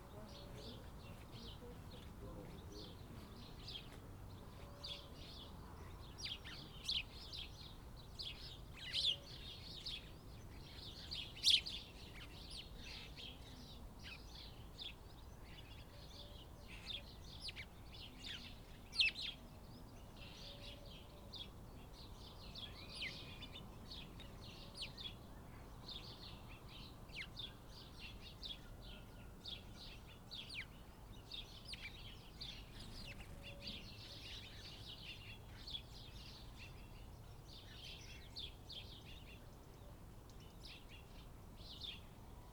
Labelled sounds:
House Sparrow (Passer domesticus)
- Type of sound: call